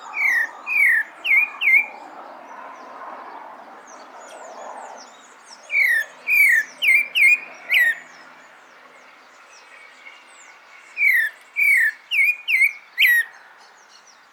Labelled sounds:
Pale-breasted Thrush (Turdus leucomelas)
- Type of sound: song